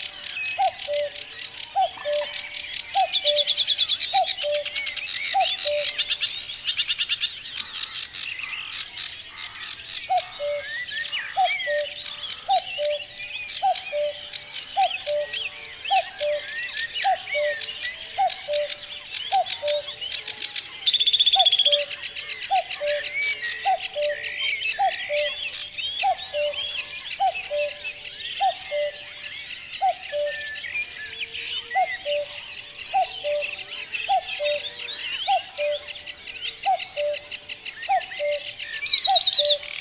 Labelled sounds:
Sedge Warbler (Acrocephalus schoenobaenus)